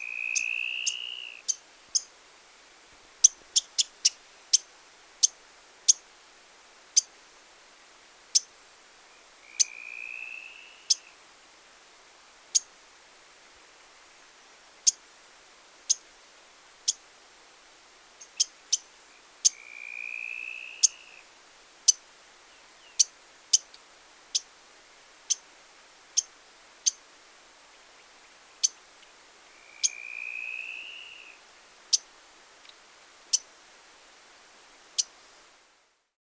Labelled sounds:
Rusty-crowned Tit-Spinetail (Leptasthenura pileata)
- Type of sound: call